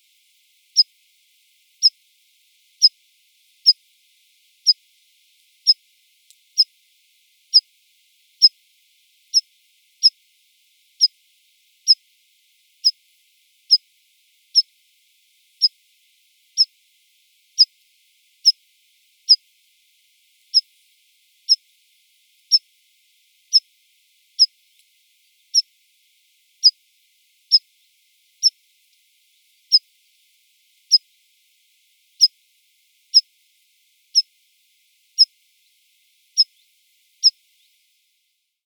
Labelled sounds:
Tree Pipit (Anthus trivialis)
- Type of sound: alarm call